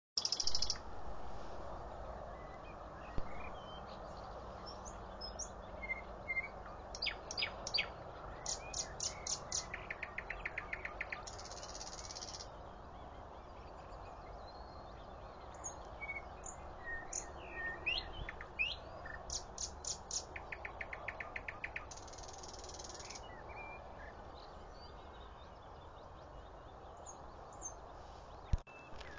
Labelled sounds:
Thrush Nightingale (Luscinia luscinia)
- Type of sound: song
- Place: Svedala Municipality, Skåne län, Sweden
- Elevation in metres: 80
- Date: 2019-06-09 19:00
- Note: unknown bird nightingale?